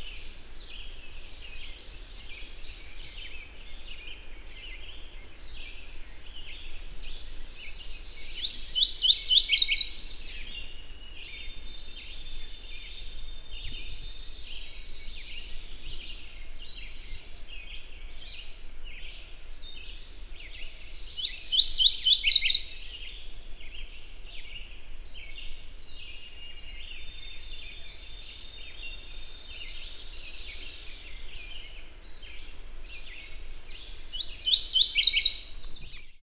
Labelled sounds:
Mourning Warbler (Geothlypis philadelphia)
- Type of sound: song